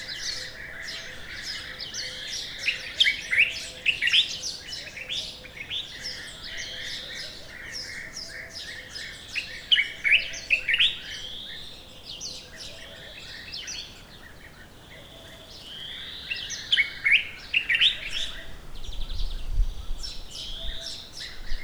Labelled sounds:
Common Bulbul (Pycnonotus barbatus)
- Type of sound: song